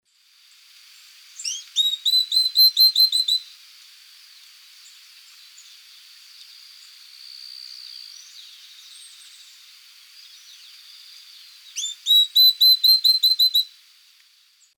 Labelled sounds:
Barred Becard (Pachyramphus versicolor)
- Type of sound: song
- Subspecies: versicolor
- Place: Napo: 'Cabañas San Isidro', 1-2 km SW Cosanga, Ecuador
- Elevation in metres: 1940